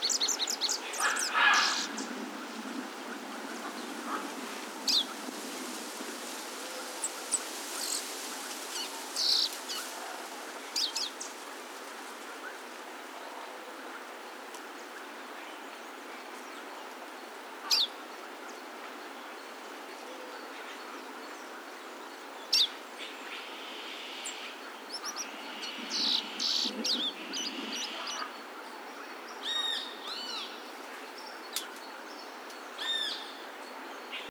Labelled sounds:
Grey Seedeater (Sporophila intermedia)
- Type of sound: song